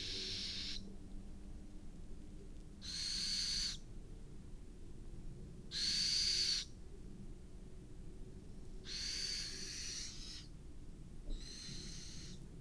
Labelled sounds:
Little Owl (Athene noctua)
- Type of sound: call